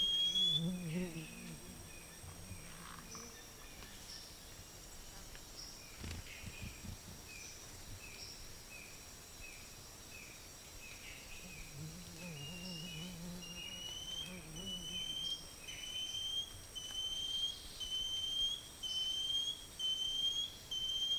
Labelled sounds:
Banded Antbird (Dichrozona cincta)